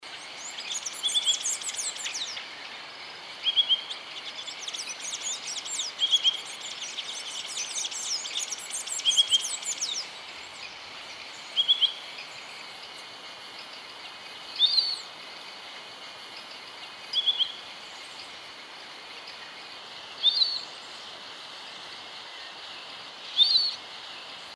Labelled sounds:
Piratic Flycatcher (Legatus leucophaius)
- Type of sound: song
- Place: Fazenda Pedra Branca, Estação Ecológica de Murici, Murici, Alagoas, Brazil
- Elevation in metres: 420
- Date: 2018-03-02 17:17
- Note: DCB 745-11d